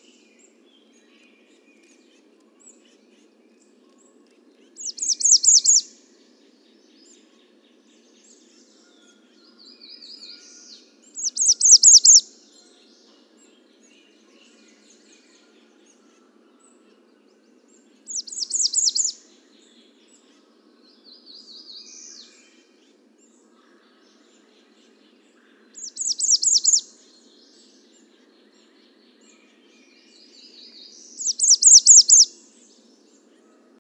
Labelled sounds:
American Redstart (Setophaga ruticilla)
- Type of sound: song